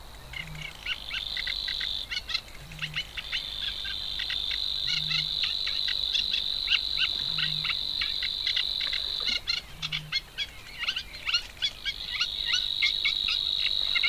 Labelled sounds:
Savi's Warbler (Locustella luscinioides)
- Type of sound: song
- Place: Gmina Żytno (near Pukarzów), Powiat radomszczański, województwo łódzkie, Poland
- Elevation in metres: 220
- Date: 2020-04-18 19:00